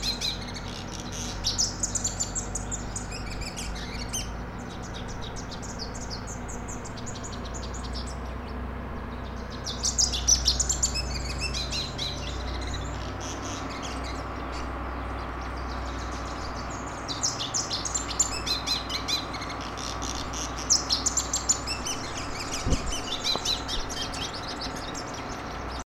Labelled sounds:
Bright-rumped Yellow Finch (Sicalis uropigyalis)
- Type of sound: song